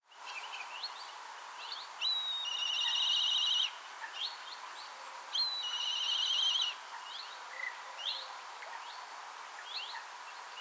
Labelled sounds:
Black Kite (Milvus migrans)
- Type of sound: call
- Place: Réserve Naturelle Nationale du Marais d'Orx (near Labenne), Landes, Nouvelle-Aquitaine, France
- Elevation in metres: 0
- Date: 2022-08-18 08:00